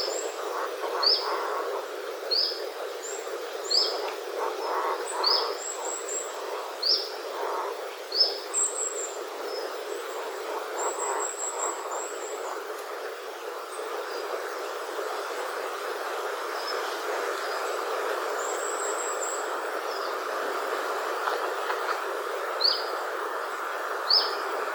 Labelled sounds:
Common Chiffchaff (Phylloscopus collybita)
- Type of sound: call